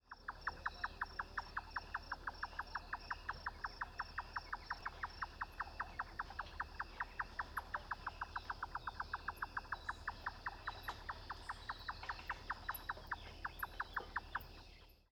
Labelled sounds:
Swamp Nightjar (Caprimulgus natalensis)
- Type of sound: song
- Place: Koyaki (near Serena), Mara, Narok County, Kenya
- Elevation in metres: 1500
- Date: 2022-08-17 06:00